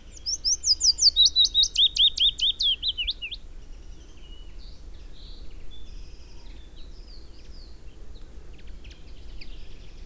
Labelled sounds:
Willow Warbler (Phylloscopus trochilus)
- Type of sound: song